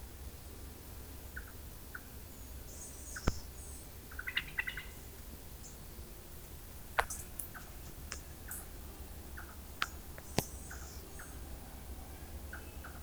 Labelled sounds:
Mountain Trogon (Trogon mexicanus)
- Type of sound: alarm call, call
- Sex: male
- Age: adult
- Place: Zoológico de San José, San Cristóbal de las Casas, Chiapas, Mexico
- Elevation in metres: 2400
- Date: 2021-08-30 08:47